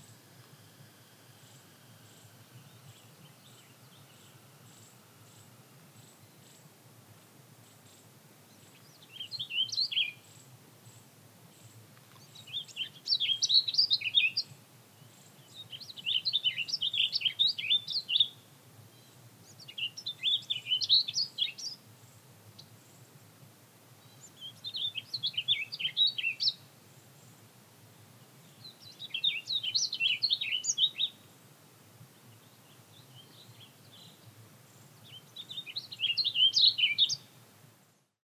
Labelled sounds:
Warbling Vireo (Vireo gilvus)
- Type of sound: song